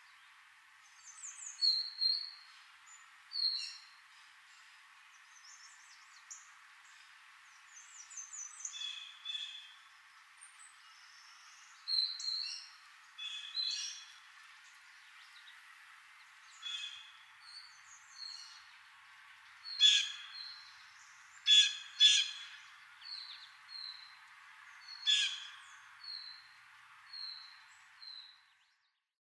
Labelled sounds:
Blue Jay (Cyanocitta cristata)
- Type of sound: call